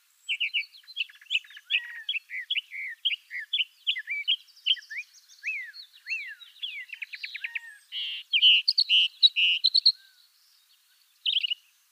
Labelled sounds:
Northern Mockingbird (Mimus polyglottos)
- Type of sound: song